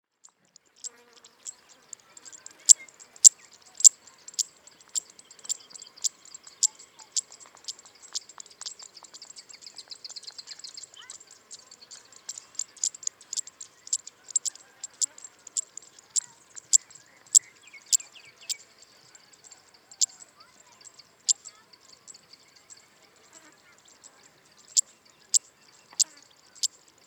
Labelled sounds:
Madagascar Cisticola (Cisticola cherina)
- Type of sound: song
- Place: La Mangrove, Toliara, Madagascar
- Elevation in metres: 0
- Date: 2015-11-08 07:29